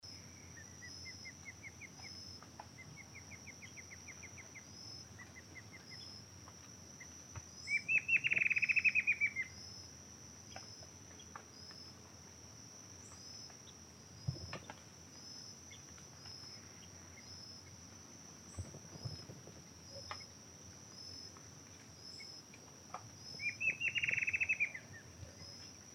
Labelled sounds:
Rufous-margined Antwren (Herpsilochmus rufimarginatus)
- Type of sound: call, song
- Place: Jardim Melvi, Praia Grande, São Paulo, Brazil
- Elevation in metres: 10
- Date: 2016-09-11 07:30